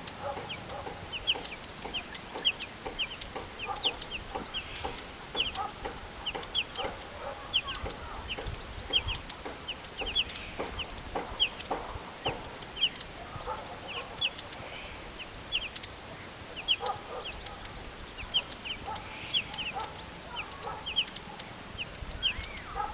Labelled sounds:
Whinchat (Saxicola rubetra)
- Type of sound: alarm call